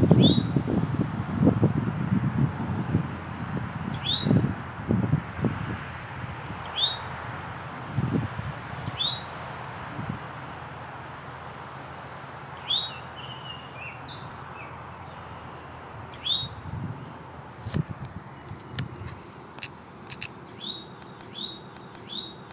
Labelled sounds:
Eastern Towhee (Pipilo erythrophthalmus)